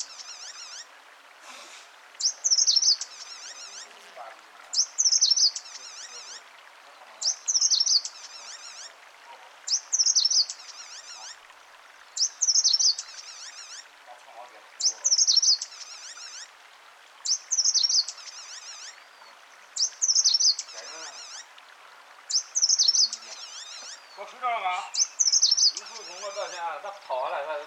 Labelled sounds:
Grey-sided Bush Warbler (Cettia brunnifrons)
- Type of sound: song